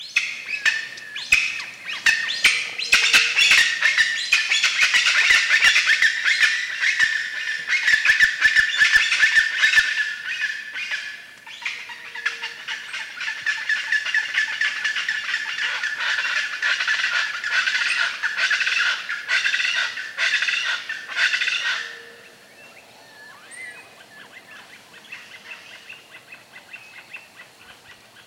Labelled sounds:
Rufous-bellied Chachalaca (Ortalis wagleri)
- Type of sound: call
- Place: Singayta, San Blas, Nayarit 50 -, Mexico
- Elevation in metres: 100
- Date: 2002-03-31 08:00